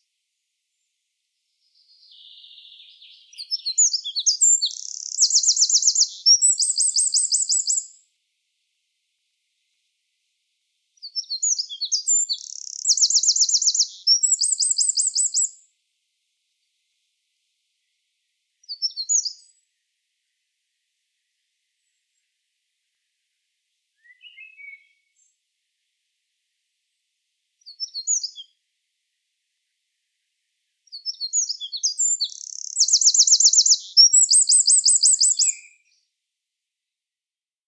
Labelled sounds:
Eurasian Wren (Troglodytes troglodytes)
- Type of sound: song